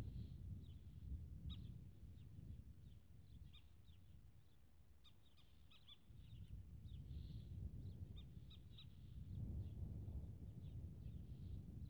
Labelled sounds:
Little Owl (Athene noctua)
- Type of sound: call